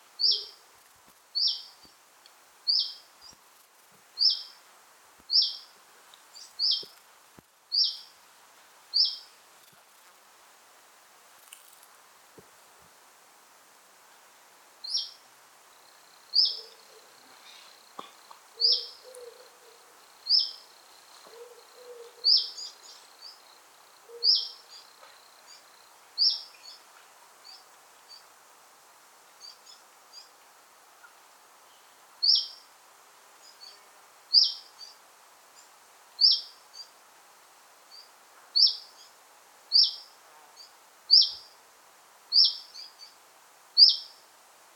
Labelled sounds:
Common Chiffchaff (Phylloscopus collybita)
- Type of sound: call